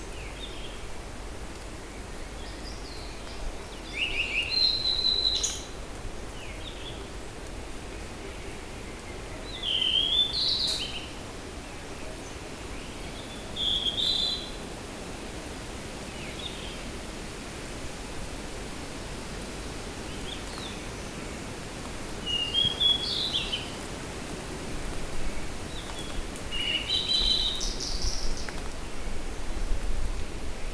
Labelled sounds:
Blue-and-white Flycatcher (Cyanoptila cyanomelana)
- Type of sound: song